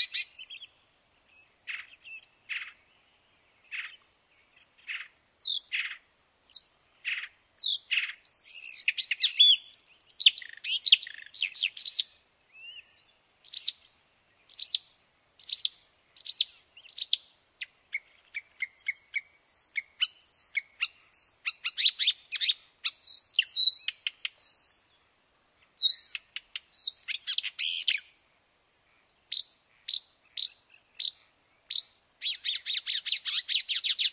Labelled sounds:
Marsh Warbler (Acrocephalus palustris)